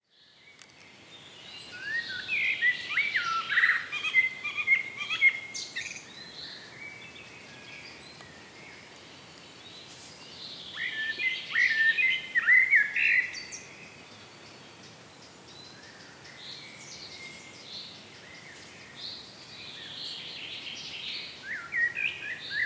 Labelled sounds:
Common Blackbird (Turdus merula)
- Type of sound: song
- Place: Naturpark Stromberg-Heuchelberg, Baden-Württemberg, Germany
- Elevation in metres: 400
- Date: 2020-04-25 19:19